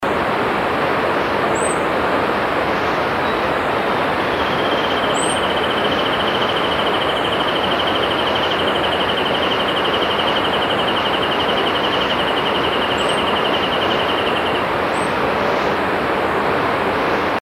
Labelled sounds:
Chusquea Tapaculo (Scytalopus parkeri)
- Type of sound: song
- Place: Zamora-Chinchipe: Reserva Tapichalaca, Ecuador
- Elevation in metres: 2375
- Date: 2005-09-16 13:00
- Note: Tape ref. B 564-567